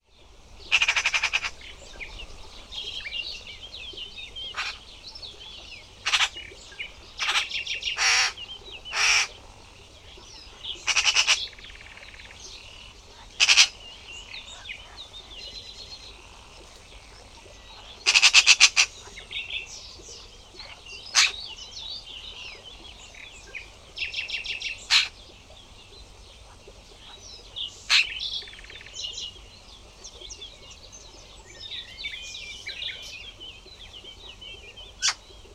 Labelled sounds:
Eurasian Magpie (Pica pica)
- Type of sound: call
- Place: Livorno Ferraris, Provincia di Vercelli, Piemonte, Italy
- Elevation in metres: 170
- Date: 2021-05-23 13:08